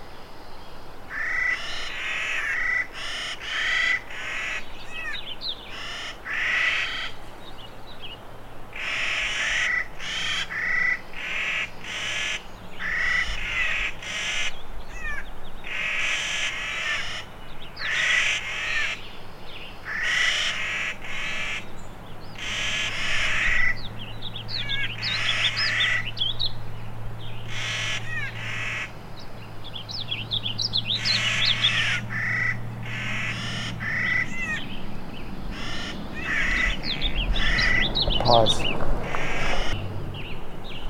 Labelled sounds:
Clark's Nutcracker (Nucifraga columbiana)
- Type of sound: call